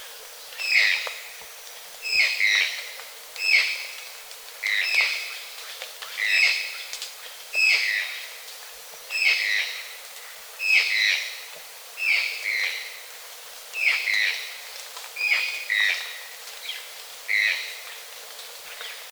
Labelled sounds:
Channel-billed Toucan (Ramphastos vitellinus)
- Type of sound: song